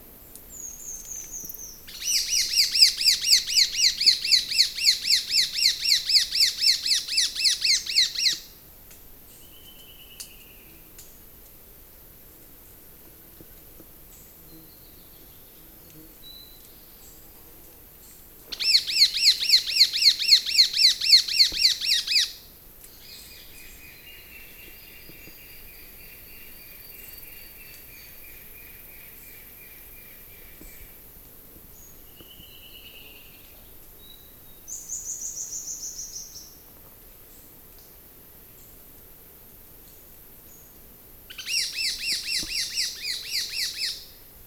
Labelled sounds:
White-collared Foliage-gleaner (Anabazenops fuscus)
- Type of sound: call
- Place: Alto da Posse, Teresópolis, Rio de Janeiro, Brazil
- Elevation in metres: 1300
- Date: 2021-04-23 10:00